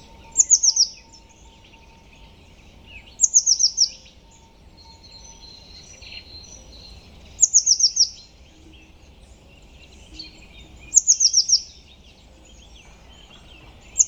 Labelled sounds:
Eurasian Blue Tit (Cyanistes caeruleus)
- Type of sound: song